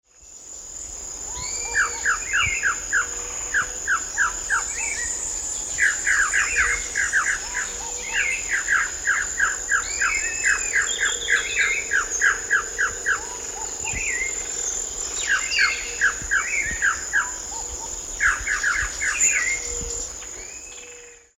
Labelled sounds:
Great Antshrike (Taraba major)
- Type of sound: alarm call, alarm calls
- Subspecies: transandeanus
- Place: Esmeraldas: Playa de Oro, village and vicinity, Río Santiago, Ecuador
- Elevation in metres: 60